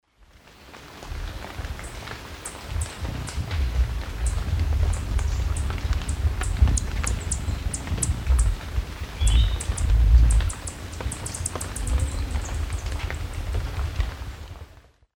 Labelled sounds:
Chestnut-breasted Coronet (Boissonneaua matthewsii)
- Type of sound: call
- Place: Napo: 'Cabañas San Isidro', 1-2 km SW Cosanga, Ecuador
- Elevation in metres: 2050